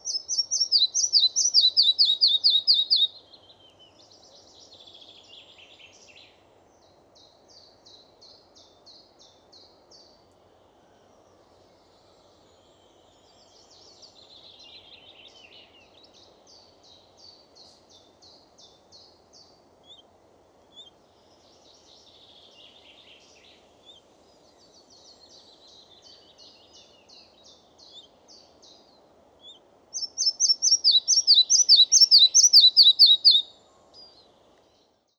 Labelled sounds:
Red-breasted Flycatcher (Ficedula parva)
- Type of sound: song